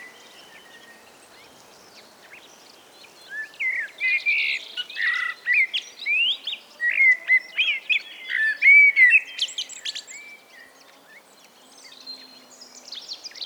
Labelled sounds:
Common Blackbird (Turdus merula)
- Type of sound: song